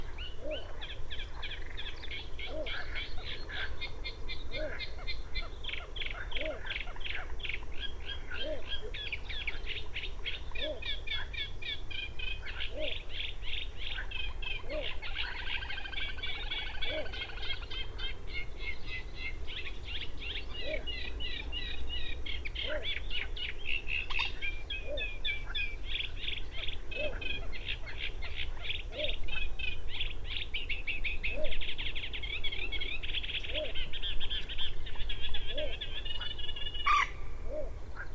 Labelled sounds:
Little Bittern (Ixobrychus minutus)
- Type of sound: song
- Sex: male
- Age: adult
- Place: Hensies, Hainaut, Wallonie, Belgium
- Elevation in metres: 20
- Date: 2020-05-19 22:00
- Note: Telinga pro 5 + Mixpre3